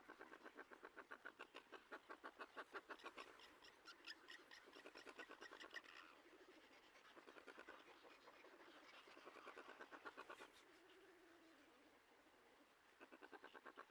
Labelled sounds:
Antarctic Petrel (Thalassoica antarctica)